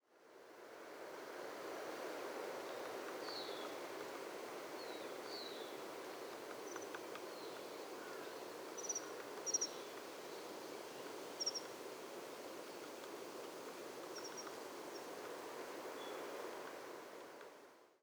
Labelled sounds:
Dunnock (Prunella modularis)
- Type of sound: call, flight call
- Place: Robertsfors Ö, Robertsfors Municipality, Västerbottens län, Sweden
- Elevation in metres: 0
- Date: 2023-09-17 08:30